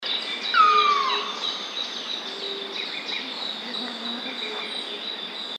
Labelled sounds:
Black-headed Berryeater (Carpornis melanocephala)
- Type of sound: song
- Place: Balbina forest, Bandeira, MG, Brazil
- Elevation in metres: 730
- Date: 2007-09-23 08:09